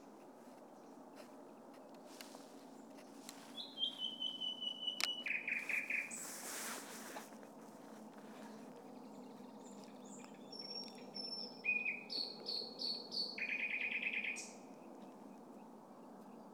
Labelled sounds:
Common Nightingale (Luscinia megarhynchos)
- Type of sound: song
- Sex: male
- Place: Ringstadbakken, Fredrikstad, Viken, Norway
- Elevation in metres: 0
- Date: 2023-06-12 23:50